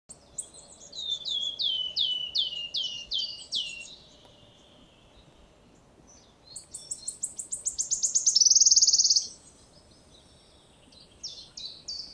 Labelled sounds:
Wood Warbler (Phylloscopus sibilatrix)
- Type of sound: song
- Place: Dahme-Spreewald (near Heidesee), Brandenburg, Germany
- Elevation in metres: 50
- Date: 2015-04-29 06:50